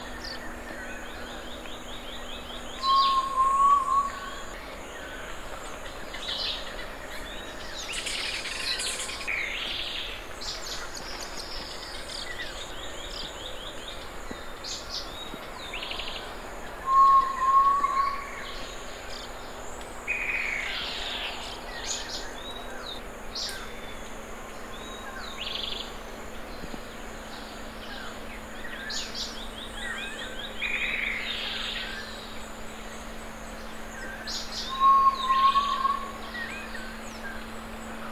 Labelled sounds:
Red-legged Tinamou (Crypturellus erythropus)
- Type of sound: song
- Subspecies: spencei
- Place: Morrocoy NP, Falcon 0 -, Venezuela
- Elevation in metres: 100
- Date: 1997-02-02 08:00